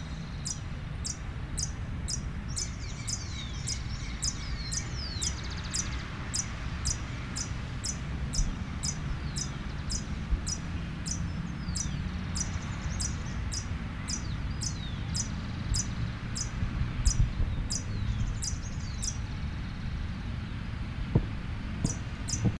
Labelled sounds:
Sparkling Violetear (Colibri coruscans)
- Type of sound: song